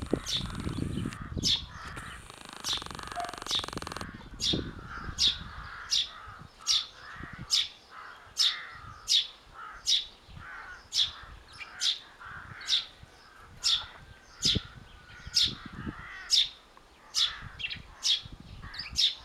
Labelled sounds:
Eurasian Tree Sparrow (Passer montanus)
- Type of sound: song